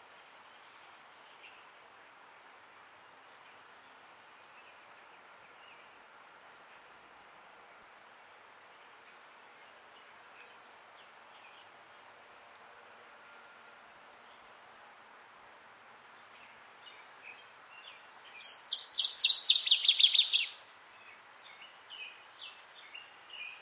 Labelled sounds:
Northern Waterthrush (Parkesia noveboracensis)
- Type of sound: song